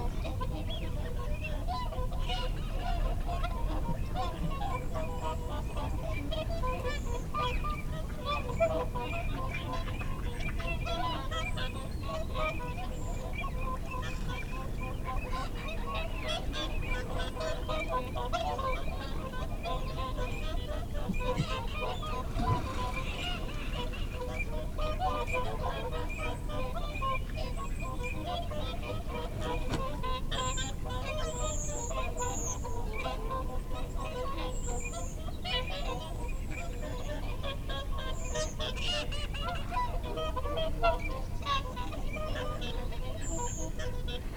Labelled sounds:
Whooper Swan (Cygnus cygnus)